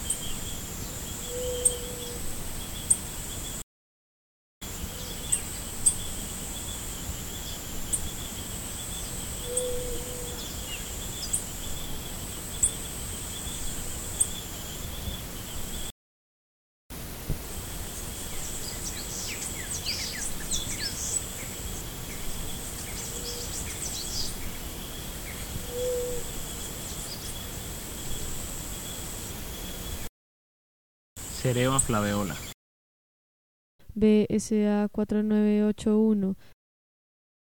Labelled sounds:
Bananaquit (Coereba flaveola)